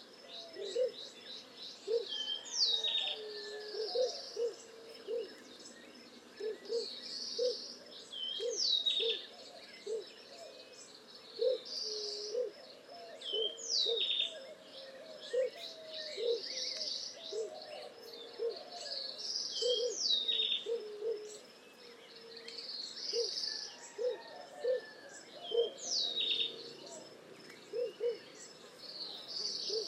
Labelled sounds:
Russet-crowned Motmot (Momotus mexicanus)